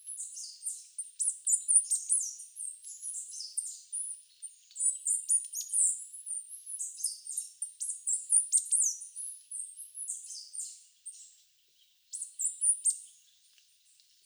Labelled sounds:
Chestnut-capped Brushfinch (Arremon brunneinucha)
- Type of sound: song